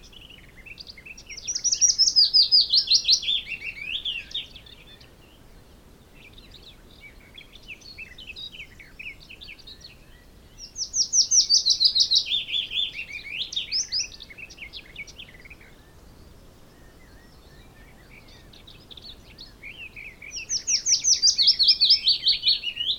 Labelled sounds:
Willow Warbler (Phylloscopus trochilus)
- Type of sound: song